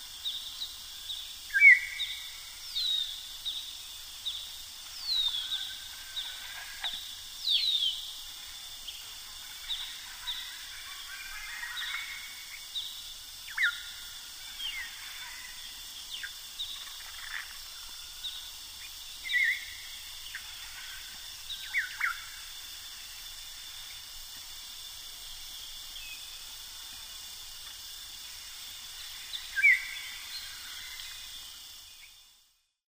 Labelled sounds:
Grey Parrot (Psittacus erithacus)
- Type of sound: call